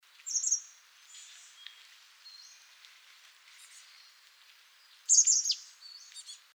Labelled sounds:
Chestnut-backed Chickadee (Poecile rufescens)
- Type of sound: call
- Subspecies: rufescens
- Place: Stewart, British Columbia, Canada
- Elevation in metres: 20
- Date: 2014-06-24 11:40
- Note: brief calls